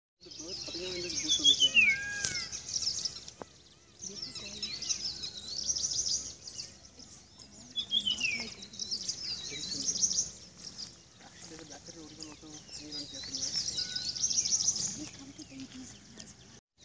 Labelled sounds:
Common Iora (Aegithina tiphia)
- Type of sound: call, contact call
- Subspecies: tiphia
- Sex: male
- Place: Sikanderpur Khurd, Lucknow, Uttar Pradesh, India
- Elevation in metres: 120
- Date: 2015-08-09 07:35